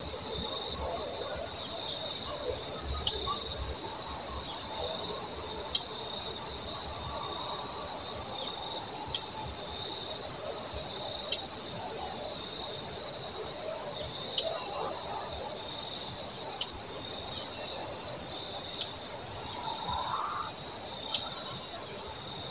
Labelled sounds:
Blyth's Reed Warbler (Acrocephalus dumetorum)
- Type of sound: alarm call
- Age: adult
- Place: Parbhani, Parbhani, Maharashtra, India
- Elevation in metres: 400
- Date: 2021-12-14 07:00